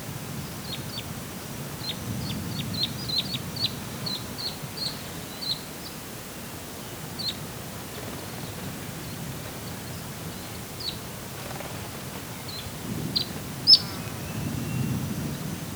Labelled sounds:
Cinnamon-chested Bee-eater (Merops oreobates)
- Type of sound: call, song
- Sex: female, male
- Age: adult
- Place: Kakamega Forest Reserve, Kenya
- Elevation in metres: 1600
- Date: 2023-06-05 07:00